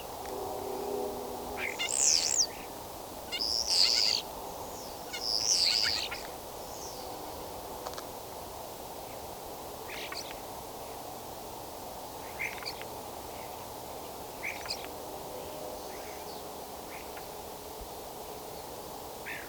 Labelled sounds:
Common Starling (Sturnus vulgaris)
- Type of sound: song